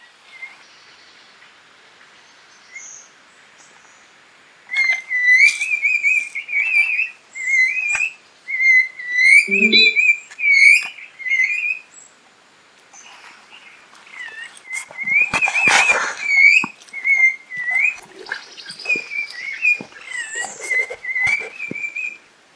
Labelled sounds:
Blue-bellied Parrot (Triclaria malachitacea)
- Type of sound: song
- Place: Antonina, Parana Pousada Vila Flor Sede Orninthos, Brazil
- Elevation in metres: 70
- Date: 2019-04-16 7:42